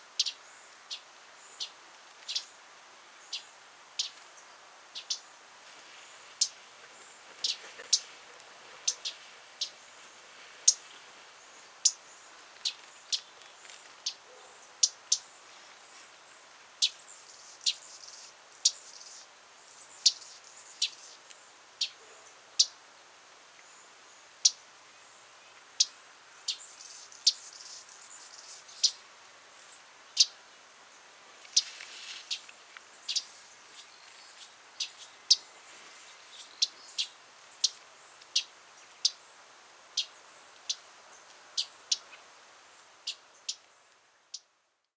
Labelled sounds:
Common Yellowthroat (Geothlypis trichas)
- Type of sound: call